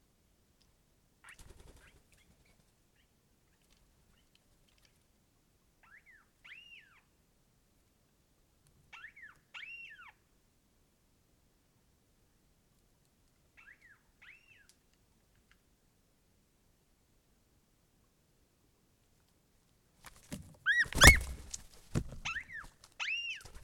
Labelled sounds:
Siberian Jay (Perisoreus infaustus)
- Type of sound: call